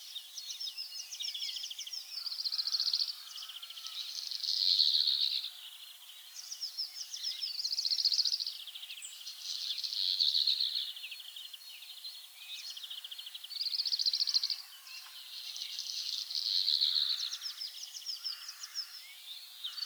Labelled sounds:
Black Redstart (Phoenicurus ochruros)
- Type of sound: song